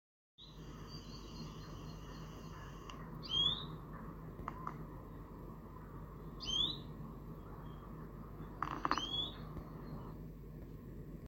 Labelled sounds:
European Greenfinch (Chloris chloris)
- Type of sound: call
- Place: Great Britain (near Cambridge), Cambridgeshire, England, United Kingdom
- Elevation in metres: 10
- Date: 2020-03-16 16:00